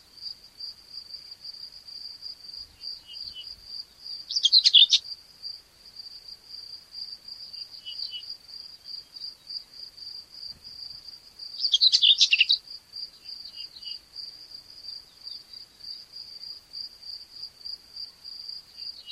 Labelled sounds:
Common Whitethroat (Curruca communis)
- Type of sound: song